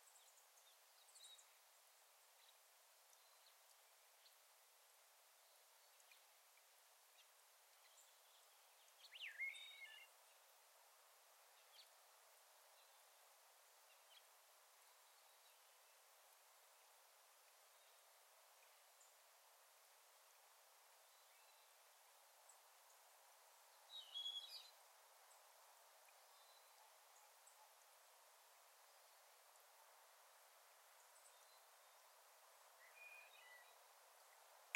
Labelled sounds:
Ruddy-capped Nightingale-Thrush (Catharus frantzii)
- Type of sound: song